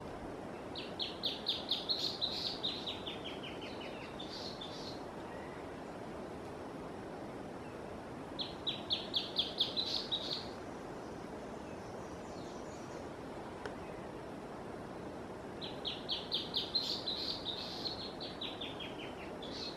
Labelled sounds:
East Andean Antbird (Drymophila caudata)
- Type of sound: song
- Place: Vda/La Esperanza San Francisco, Putumayo, Colombia
- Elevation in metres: 1600
- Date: 2016-01-23 10:00